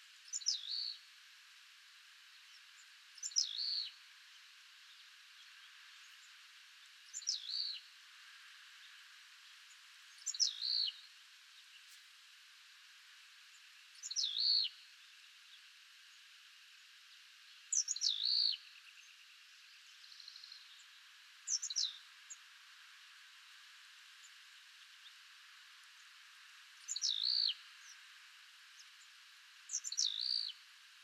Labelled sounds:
Mexican Chickadee (Poecile sclateri)